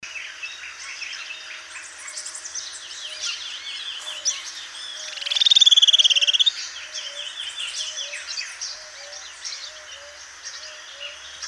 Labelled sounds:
Cinereous Becard (Pachyramphus rufus)
- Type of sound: song
- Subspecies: rufus
- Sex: male
- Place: fields S of Peperpot plantation, Meerzorg, Commewijne, Suriname
- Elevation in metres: 10
- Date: 2019-08-08 07:34
- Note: Possibly a different individual from those previsouly recorded this morning. Just one song bout uttered, in a period of approx 2 minutes